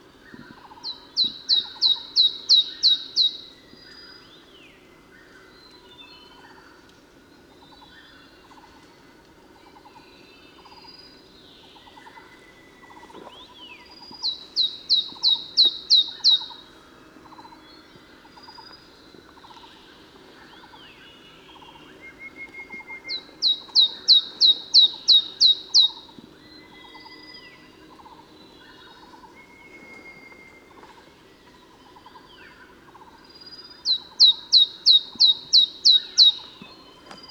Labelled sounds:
Green-backed Tit (Parus monticolus)
- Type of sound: song
- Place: Nanheng, Taiwan
- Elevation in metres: 1500
- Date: 2020-04-15 06:30